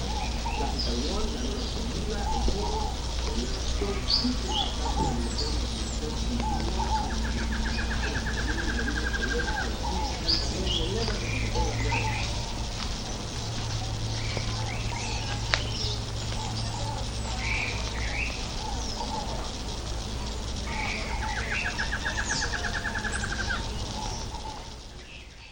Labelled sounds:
Barred Antshrike (Thamnophilus doliatus)
- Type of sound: song